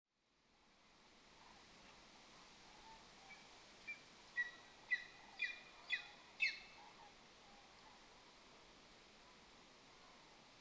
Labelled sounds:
Greater Spotted Eagle (Clanga clanga)
- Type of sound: call, flight call
- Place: Akcja Siemianowka Bird Ringing Station (near Siemianowka), Podlaskie Voivodeship, Poland
- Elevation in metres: 150
- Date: 2020-10-03 05:30